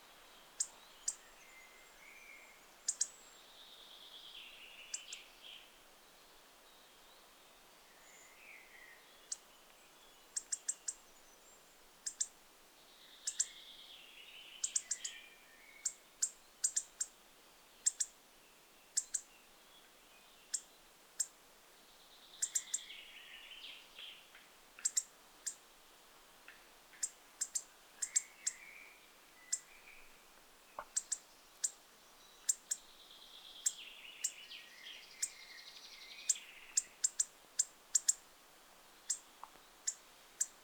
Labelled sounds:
Hawfinch (Coccothraustes coccothraustes)
- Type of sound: alarm call
- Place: Stolowe Mts. National Park (near Kudowa-Zdrój), Kłodzko County, Lower Silesian Voivodeship, Poland
- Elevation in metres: 750
- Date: 2020-06-23 11:30